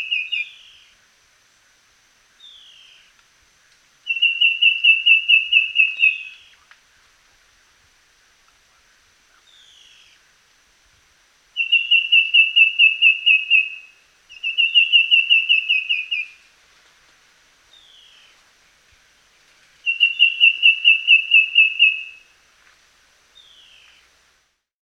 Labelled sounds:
Allpahuayo Antbird (Percnostola arenarum)